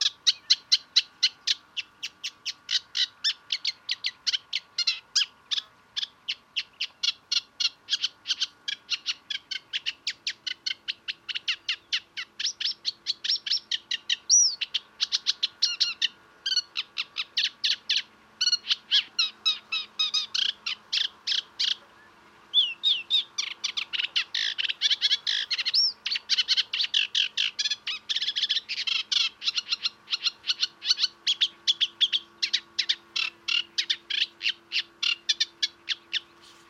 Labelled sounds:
African Reed Warbler (Acrocephalus baeticatus)
- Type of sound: song